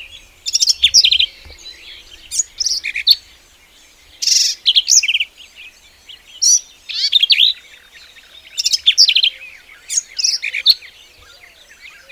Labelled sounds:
Black-capped Vireo (Vireo atricapilla)
- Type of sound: song